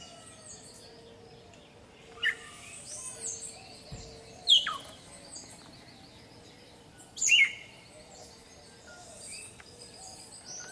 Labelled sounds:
Pearly-eyed Thrasher (Margarops fuscatus)
- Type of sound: song